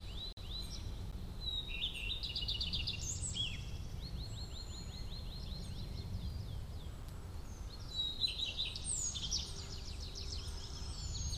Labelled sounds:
Common Redstart (Phoenicurus phoenicurus)
- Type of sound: song
- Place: Oder-Spree (near Spreenhagen), Brandenburg, Germany
- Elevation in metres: 40
- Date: 2014-04-21 07:10